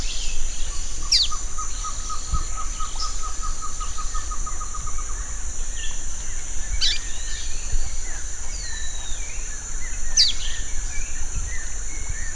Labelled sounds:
Variable Seedeater (Sporophila corvina)
- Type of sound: call
- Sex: male
- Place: Monkey Bay Wildlife Sanctuary, Belize
- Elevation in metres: 30
- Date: 2023-04-26 07:46